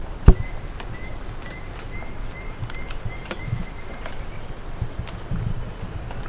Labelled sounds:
Chestnut-naped Antpitta (Grallaria nuchalis)
- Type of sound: song
- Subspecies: nuchalis
- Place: Reserva Tapichalaca, trail behind Casa Simpson, Zamora Chinchipe, Ecuador
- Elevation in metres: 2500
- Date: 2020-02-05 06:45